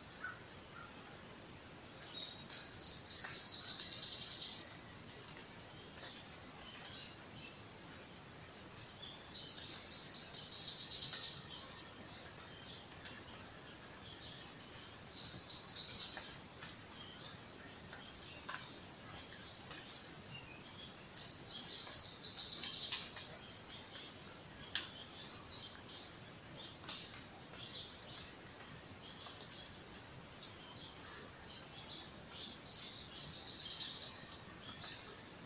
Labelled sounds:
Dot-winged Antwren (Microrhopias quixensis)
- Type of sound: song